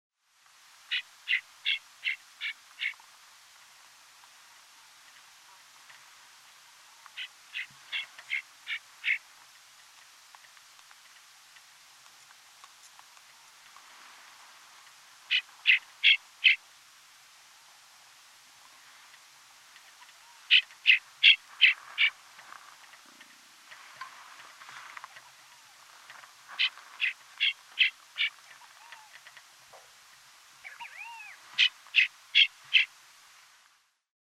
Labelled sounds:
Karoo Chat (Emarginata schlegelii)
- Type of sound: song
- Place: Brandvlei area, Northern Cape, South Africa
- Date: 2017-09-21 07:00